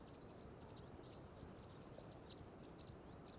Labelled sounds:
Red Crossbill (Loxia curvirostra)
- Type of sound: flight call
- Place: Osmoloda, Rozhnyativs'kyi district, Ivano-Frankivsk Oblast, Ukraine
- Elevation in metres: 1300
- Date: 2023-08-26 12:30